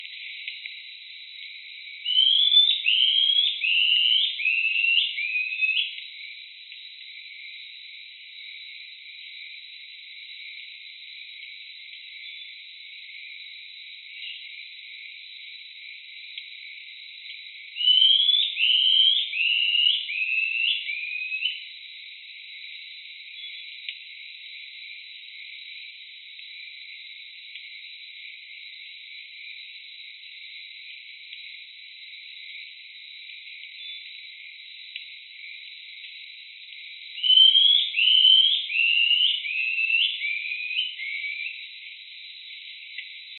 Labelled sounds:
White-throated Antbird (Oneillornis salvini)
- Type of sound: song
- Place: Tambopata, Madre de Dios, Peru
- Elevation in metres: 200
- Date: 2018-10-13 11:30